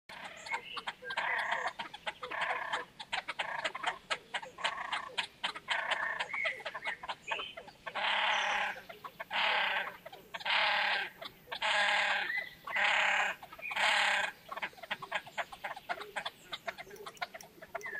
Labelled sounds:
Great Crested Grebe (Podiceps cristatus)
- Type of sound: call
- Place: Oder-Spree (Großer Treppelsee), Brandenburg, Germany
- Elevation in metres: 70
- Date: 2015-06-11 05:20